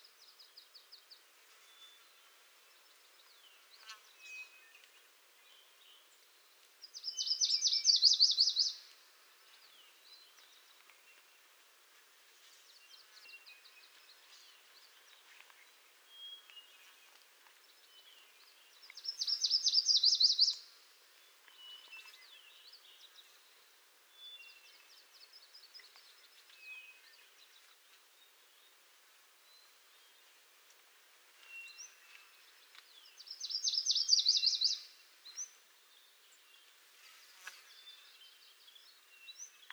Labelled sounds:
Virginia's Warbler (Leiothlypis virginiae)
- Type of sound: song